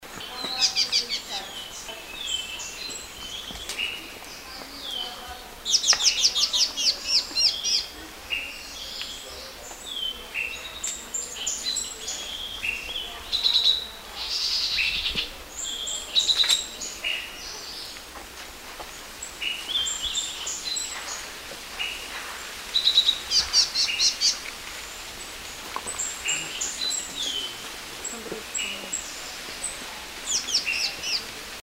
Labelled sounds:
Lesser Greenlet (Pachysylvia decurtata)
- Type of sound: call
- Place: Tikal National Park, Peten, Guatemala
- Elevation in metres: 240
- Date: 2013-03-10 09:30